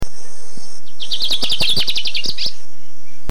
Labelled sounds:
Lined Seedeater (Sporophila lineola)
- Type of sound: song
- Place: Reserva Ecológica de Guapiaçu, RJ, Brazil
- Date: 2007-04-02 7:45